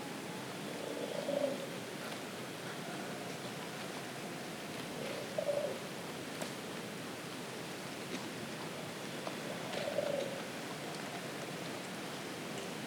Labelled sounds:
Australian Boobook (Ninox boobook)
- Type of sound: call, song
- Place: Emu Creek Campsite, Benarkin State Forest, Queensland, Australia
- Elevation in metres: 170
- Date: 2018-09-11 23:30